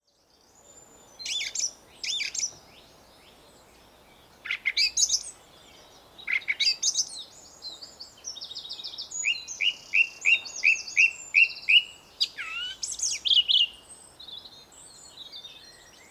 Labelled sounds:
Song Thrush (Turdus philomelos)
- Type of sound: mimicry/imitation, song
- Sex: male
- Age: adult
- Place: Helen's Bay, Co. Down, Northern Ireland, United Kingdom
- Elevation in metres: 50
- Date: 2021-04-11 06:30
- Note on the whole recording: This is a short excerpt from several hours of song - delivered almost continuously from the same individual. The area is an organic farm and is surrounded by small woodlots, hedges and minor watercourses. Several Song Thrushes have territories and each sings in competition against its neighbours. Among the clip, you can also hear (just about) a drumming Great Spotted Woodpecker at 0:59, 1:12 and 1:22 (other drums are also on the clip); Robin song at 2:12 for five seconds; Wren calls from 2:38 over the next fifteen seconds; Wren song from 3:01 for four seconds; Sandwich Tern is imitated - the coast is nearby and several Song Thrushes are copying Sandwich Tern calls - at 2:42 (six repeats) and 3:12 (five repeats)